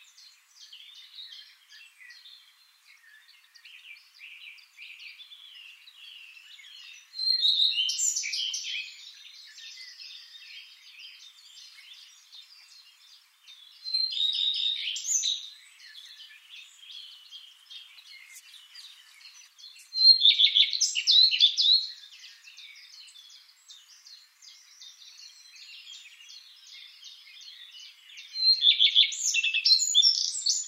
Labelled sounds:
Common Redstart (Phoenicurus phoenicurus)
- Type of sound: song